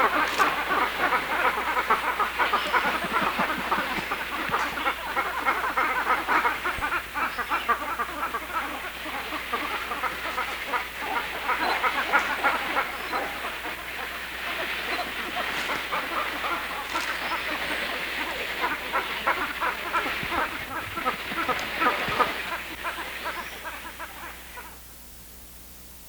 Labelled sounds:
Boat-billed Heron (Cochlearius cochlearius)
- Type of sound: call